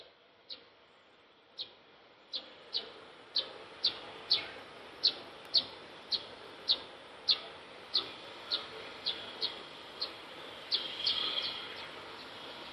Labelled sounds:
Baya Weaver (Ploceus philippinus)
- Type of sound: call, song
- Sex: male
- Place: BTPS-DEEPNAGAR-500 MW TURBINE/400KV YARD ROAD:, India
- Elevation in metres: 200
- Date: 2016-09-06